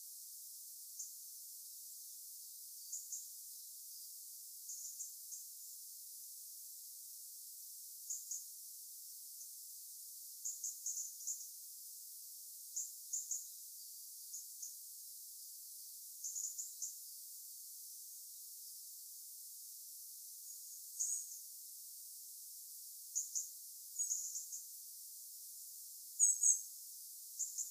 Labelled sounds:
Hawfinch (Coccothraustes coccothraustes)